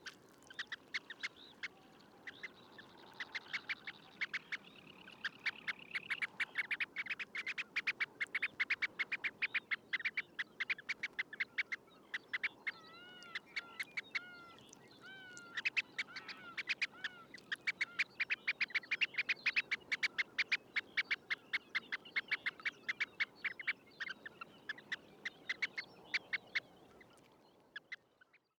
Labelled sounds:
Red Phalarope (Phalaropus fulicarius)